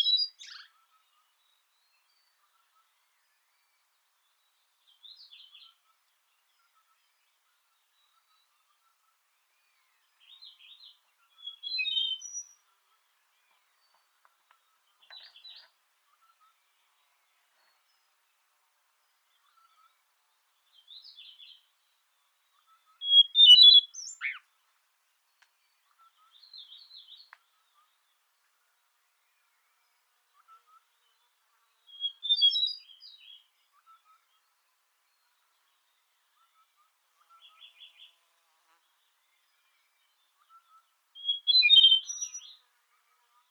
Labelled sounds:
White-tailed Robin (Myiomela leucura)
- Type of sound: song